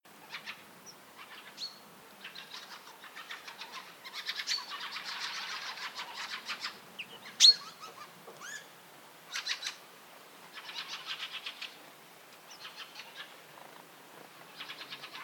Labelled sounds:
Fieldfare (Turdus pilaris)
- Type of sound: alarm call, call, flight call
- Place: Underhill Farm, Peak National Park, Staffordshire, England, United Kingdom
- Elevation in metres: 340
- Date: 2017-11-15 08:30